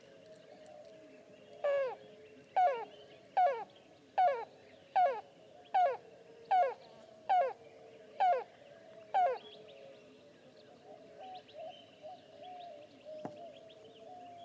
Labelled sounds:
Yellow-billed Cuckoo (Coccyzus americanus)
- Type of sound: song